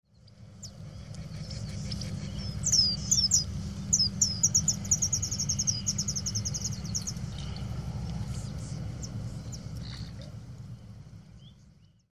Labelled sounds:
Star Finch (Bathilda ruficauda)
- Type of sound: call
- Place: Sewage Treatment Plant, Exmouth, Australia
- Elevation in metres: 5
- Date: 2012-05-22 08:04
- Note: Calls of a flock at waterhole. Recording equipment: Telinga Pro 7 Stereo Dat mic, sound devices 702